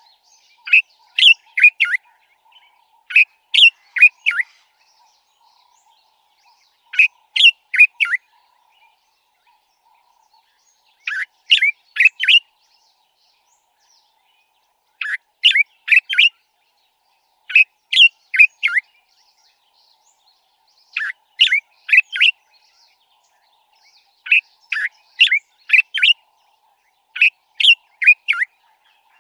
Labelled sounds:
African Red-eyed Bulbul (Pycnonotus nigricans)
- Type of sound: song